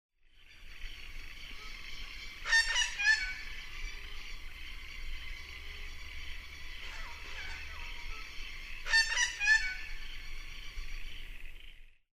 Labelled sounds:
Black Currawong (Strepera fuliginosa)
- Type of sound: call
- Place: Waterworks Reserve, Hobart, Tasmania, Australia
- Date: 2023-11-01 17:00